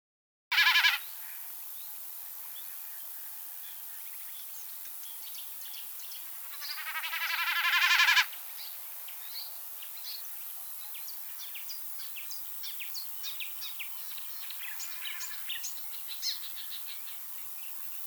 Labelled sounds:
Common Snipe (Gallinago gallinago)
- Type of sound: flight call, instrumental flight call
- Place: Murnauer Moos, Ramsach W Ähndl, near Murnau am Staffelsee, Garmisch-Partenkirchen, Oberbayern, Bayern, Germany
- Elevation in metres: 600
- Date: 2018-06-15 08:27